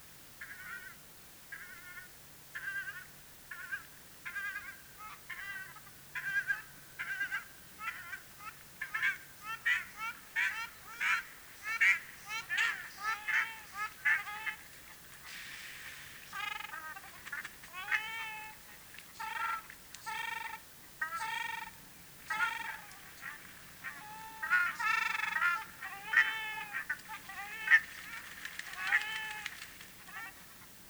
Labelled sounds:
Ruddy Shelduck (Tadorna ferruginea)
- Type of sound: call
- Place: Suedsee, Laupheim, Biberach, Tübingen, Baden-Württemberg, Germany
- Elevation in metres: 500
- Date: 2023-10-04 12:14